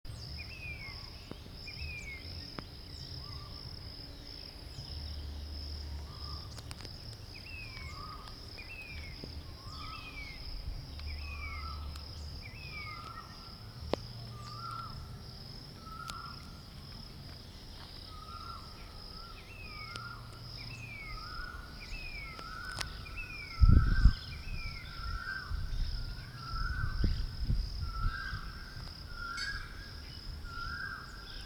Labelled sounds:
Grey-bellied Cuckoo (Cacomantis passerinus)
- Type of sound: song
- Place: BHUSAWAL THERMAL POWER STATION, DEEPNAGAR, India
- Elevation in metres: 220
- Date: 2017-07-08